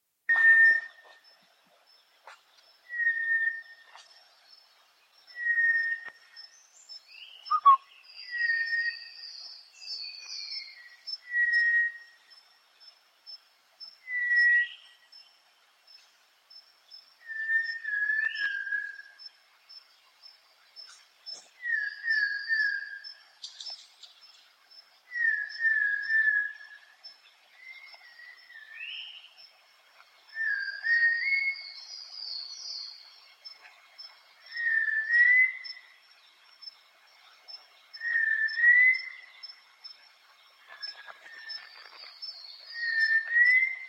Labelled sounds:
Rufous-tailed Shama (Copsychus pyrropygus)
- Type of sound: song
- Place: Kalimantan; Barito Ulu, Indonesia
- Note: Previously published on AVoCet as AV4336. Certainty: not specifically indicated; recordist normally sees birds recorded and indicates if any question; distinctive and matches XC cuts. ID determined by: 100%. GPS: IBA centroid. noise reduction